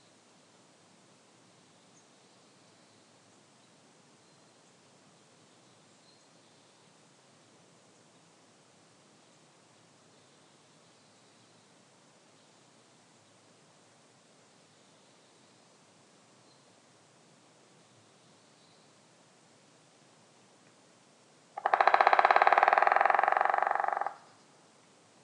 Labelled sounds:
White-backed Woodpecker (Dendrocopos leucotos)
- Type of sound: drumming